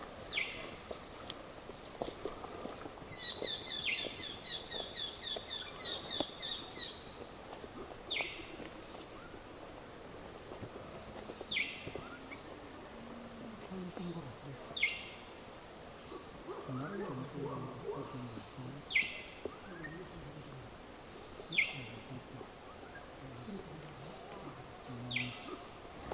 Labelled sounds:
Long-tailed Myna (Mino kreffti)
- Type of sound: flight call
- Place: Kulu River area, West New Britain Province, Papua New Guinea
- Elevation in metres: 20
- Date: 2018-07-13 10:00
- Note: Calling in a forest remnant on the edge of the oil palm